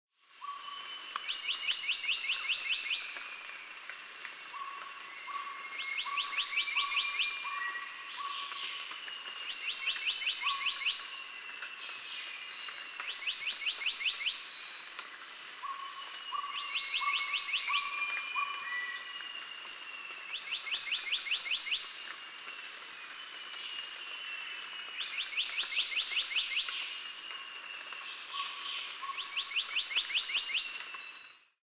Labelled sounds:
Black-naped Monarch (Hypothymis azurea)
- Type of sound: song
- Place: Deremakot forest reserve, Sabah, Borneo, Malaysia
- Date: 2017-02-09 06:15